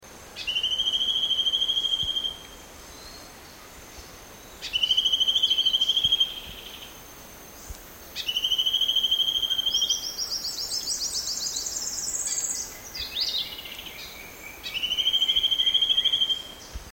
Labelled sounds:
Trilling Gnatwren (Ramphocaenus melanurus)
- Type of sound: call
- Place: Lago Bayano, Panama
- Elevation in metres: 50
- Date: 2009-03-29 10:30